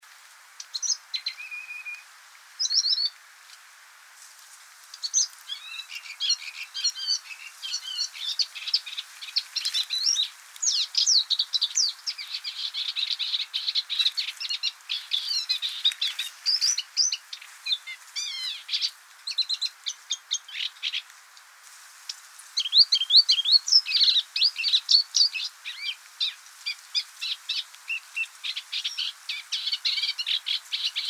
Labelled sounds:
Moustached Warbler (Acrocephalus melanopogon)
- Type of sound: song
- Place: Deveci Liman, Azerbaijan
- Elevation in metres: -30
- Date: 2022-02-28 16:30